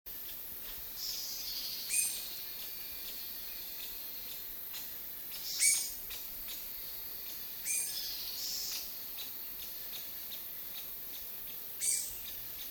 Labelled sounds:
Black-throated Grosbeak (Saltator fuliginosus)
- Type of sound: call
- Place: São Miguel Arcanjo, São Paulo, Brazil
- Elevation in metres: 650
- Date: 2014-03-03 08:30